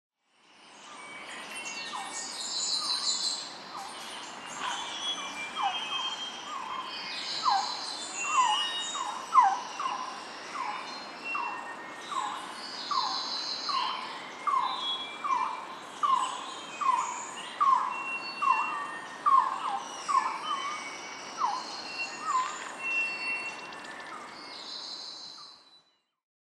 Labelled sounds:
Resplendent Quetzal (Pharomachrus mocinno)